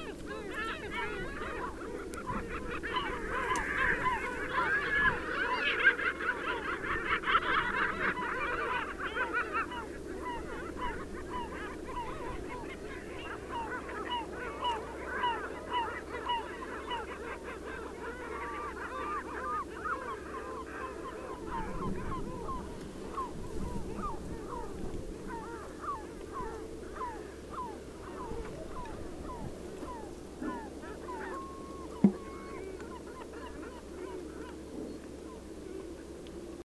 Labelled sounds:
Caspian Gull (Larus cachinnans)
- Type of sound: alarm call